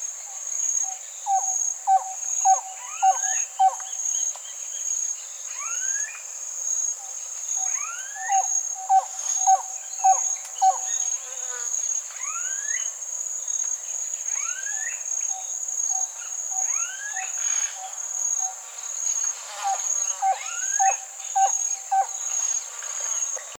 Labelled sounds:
White-lored Antpitta (Hylopezus fulviventris)
- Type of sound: song